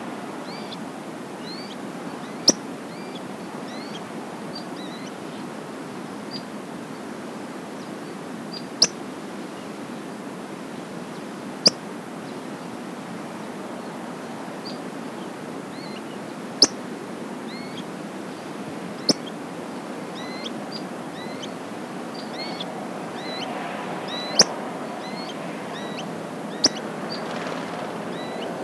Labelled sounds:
White-throated Earthcreeper (Upucerthia albigula)
- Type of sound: alarm call